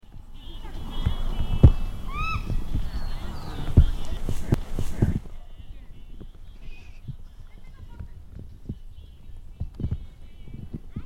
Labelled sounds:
Stygian Owl (Asio stygius)
- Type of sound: call
- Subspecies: robustus
- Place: Bosque protector Jerusalem, Pichincha, Ecuador
- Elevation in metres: 2250
- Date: 2009-06-23 19:00